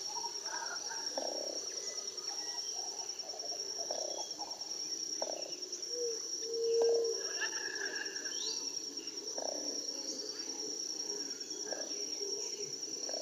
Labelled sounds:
Green Ibis (Mesembrinibis cayennensis)
- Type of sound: call